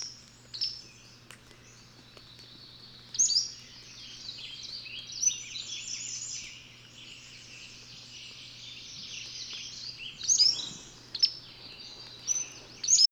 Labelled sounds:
Pacific-slope Flycatcher (Empidonax difficilis)
- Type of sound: song